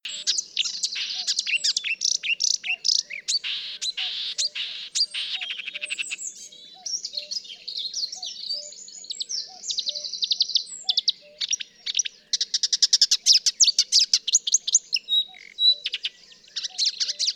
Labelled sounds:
Marsh Warbler (Acrocephalus palustris)
- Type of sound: song
- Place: Cambridgeshire, United Kingdom
- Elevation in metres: 1
- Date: 2016-06-06 05:00